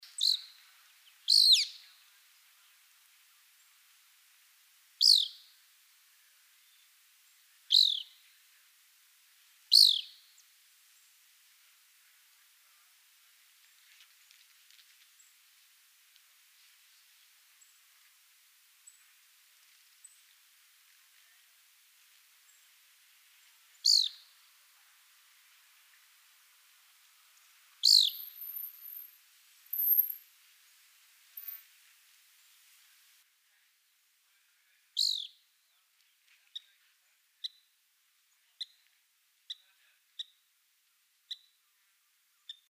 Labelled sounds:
Couch's Kingbird (Tyrannus couchii)
- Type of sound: call
- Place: El Sumidero, Chiapas, Mexico
- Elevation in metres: 1200
- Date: 2015-03-21 10:05